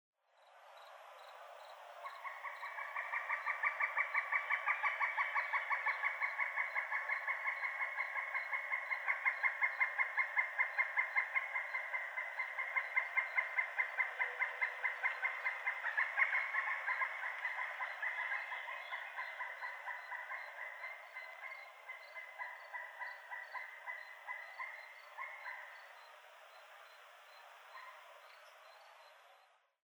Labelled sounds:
Pileated Woodpecker (Dryocopus pileatus)
- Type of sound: call
- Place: Houchins Ferry Rd, Mammoth Cave National Park, Kentucky, United States
- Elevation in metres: 260
- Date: 2013-05-23 17:59